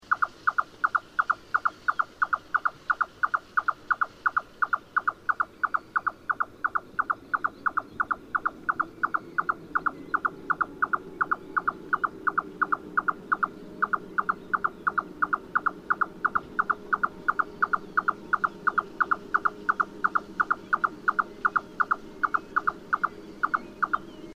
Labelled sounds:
Red-necked Nightjar (Caprimulgus ruficollis)
- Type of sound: song
- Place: El Segrià (near Lleida), Lleida, Catalunya, Spain
- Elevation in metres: 170
- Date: 2015-06-21 05:40